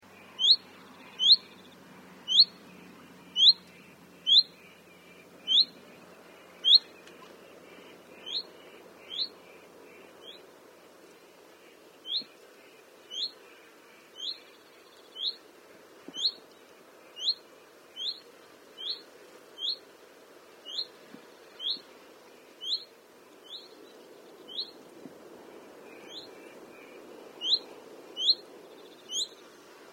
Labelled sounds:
Common Redstart (Phoenicurus phoenicurus)
- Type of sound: call
- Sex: female
- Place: Collet blanc, Ulldemolins, Priorat, Catalunya, Spain
- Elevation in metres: 750
- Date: 2014-08-23 09:36